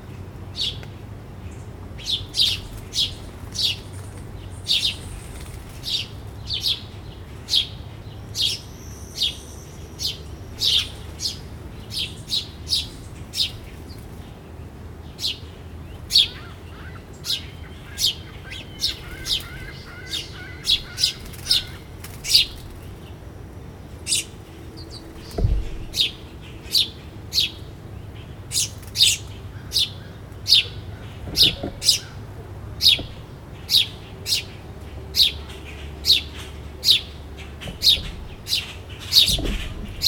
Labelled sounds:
House Sparrow (Passer domesticus)
- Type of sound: call